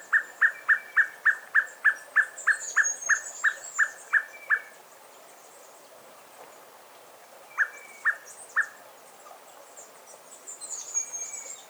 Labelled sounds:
Blackish Tapaculo (Scytalopus latrans)
- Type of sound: call